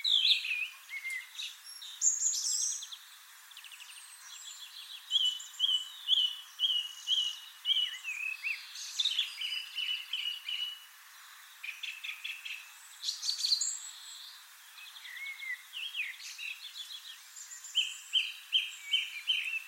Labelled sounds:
Song Thrush (Turdus philomelos)